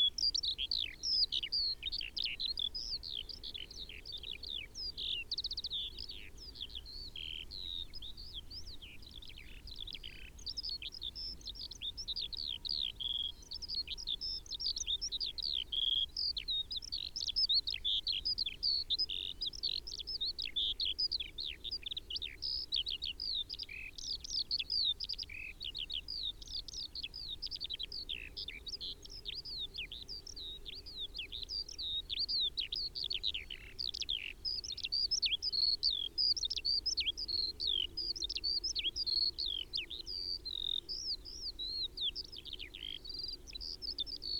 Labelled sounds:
Eurasian Skylark (Alauda arvensis)
- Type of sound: song